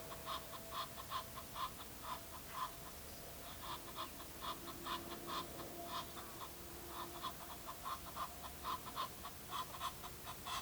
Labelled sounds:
Egyptian Goose (Alopochen aegyptiaca)
- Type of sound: call